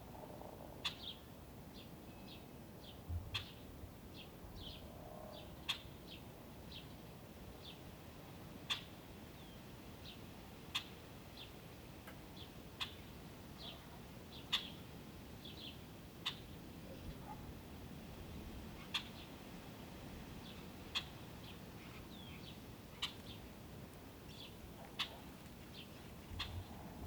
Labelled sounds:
Red-winged Blackbird (Agelaius phoeniceus)
- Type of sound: call